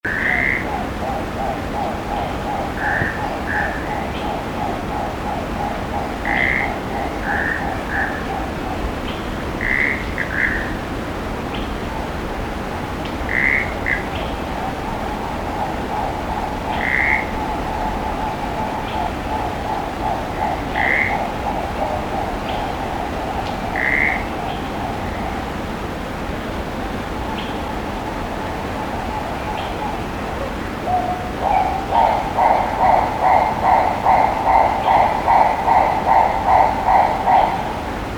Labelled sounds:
Livingstone's Turaco (Tauraco livingstonii)
- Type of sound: song
- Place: Ndundulu, Udzungwa Mts, Iringa Region, Tanzania
- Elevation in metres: 1720
- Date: 1991-08-05 06:07
- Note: In foreground a fine amphibian calling. Several groups of Turacos anwsering each other